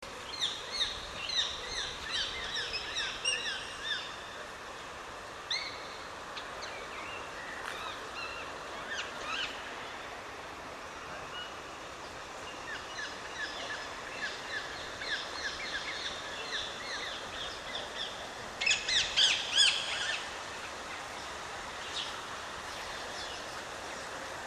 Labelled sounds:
Rose-ringed Parakeet (Psittacula krameri)
- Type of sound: song
- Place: Zoo (near Heidelberg), Karlsruhe, Baden-Württemberg, Germany
- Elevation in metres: 110
- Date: 2019-07-07 17:13